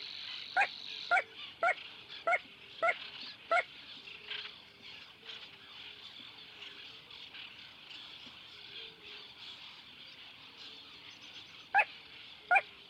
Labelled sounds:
Little Crake (Zapornia parva)
- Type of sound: call